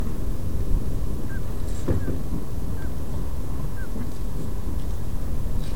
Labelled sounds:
Common Scoter (Melanitta nigra)
- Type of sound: flight call, nocturnal flight call
- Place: Great Britain (near Hunmanby), North Yorkshire, England, United Kingdom
- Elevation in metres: 60
- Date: 2020-03-24 21:39